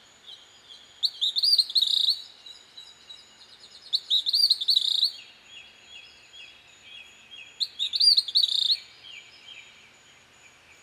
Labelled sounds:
Grey Kingbird (Tyrannus dominicensis)
- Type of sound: dawn song